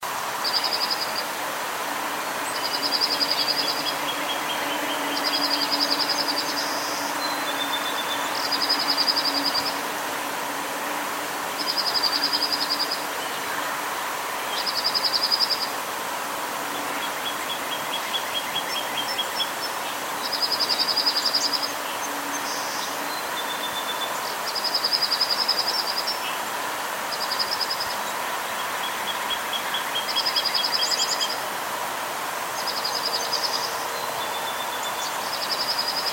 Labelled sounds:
Dark-eyed Junco (Junco hyemalis)
- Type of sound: song
- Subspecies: hyemalis
- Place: Yard, Croton, New York, United States
- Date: 2013-03-21 9:00